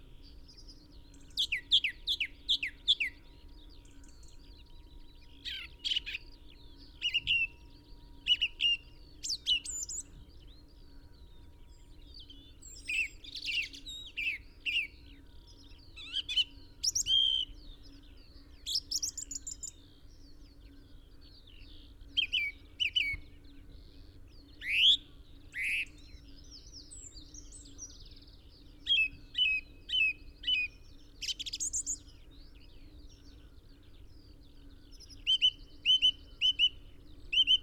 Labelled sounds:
Song Thrush (Turdus philomelos)
- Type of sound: song